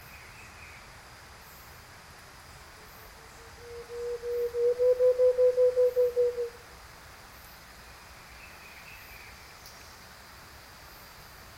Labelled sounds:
Variegated Antpitta (Grallaria varia)
- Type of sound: song
- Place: Above Blumenau, Santa Catarina, Brazil
- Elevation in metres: 420
- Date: 2012-01-30 7:21
- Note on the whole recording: After playback. Distance to mic. 10m. Watched singing from horizontal trunk 3m above ground